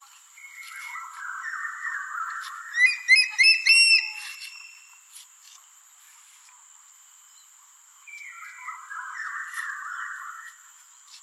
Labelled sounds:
Changeable Hawk-Eagle (Nisaetus cirrhatus)
- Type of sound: call
- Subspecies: limnaeetus
- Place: Singapore
- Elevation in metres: 100
- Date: 2014-01-03 14:00